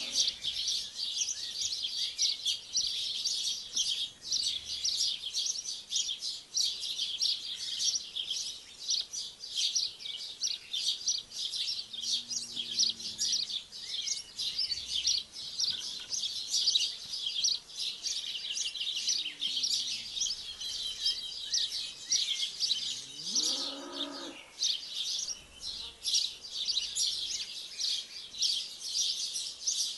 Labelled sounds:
House Sparrow (Passer domesticus)